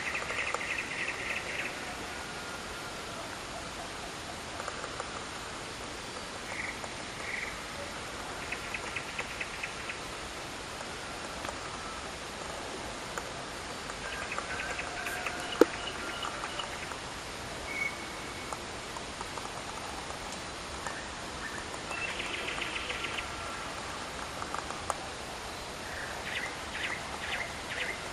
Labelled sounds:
Thrush Nightingale (Luscinia luscinia)
- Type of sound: song